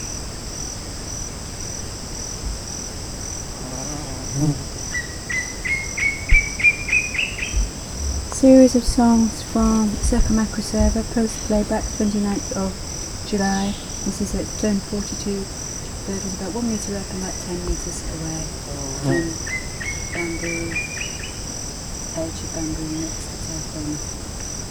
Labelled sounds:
Black Antbird (Cercomacroides serva)
- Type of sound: song